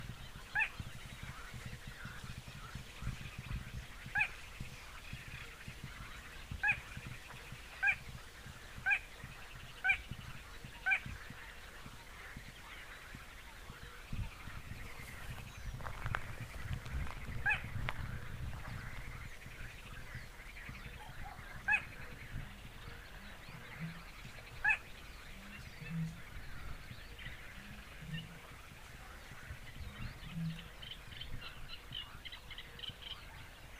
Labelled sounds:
Little Crake (Zapornia parva)
- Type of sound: song
- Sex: male
- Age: adult
- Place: Gmina Koniecpol (near Okołowice), Częstochowa County, Silesian Voivodeship, Poland
- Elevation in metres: 220
- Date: 2023-06-17 07:00
- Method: in the hand